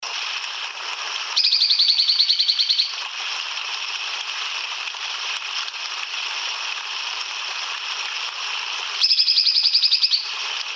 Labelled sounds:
Zeledon's Antbird (Percnostola zeledoni)
- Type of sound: alarm call
- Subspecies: berlepschi
- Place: Tandayapa Bird Lodge, Tandayapa Valley, Pichincha, Ecuador
- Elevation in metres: 1750
- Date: 2007-01-10